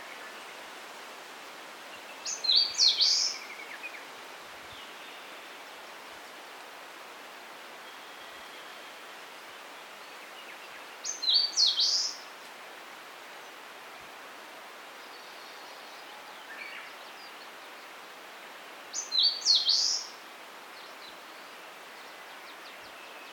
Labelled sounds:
Eastern Crowned Warbler (Phylloscopus coronatus)
- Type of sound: song
- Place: Gurye-gun, Jeollanam-do, South Korea
- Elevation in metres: 1200
- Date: 2020-06-27 6:17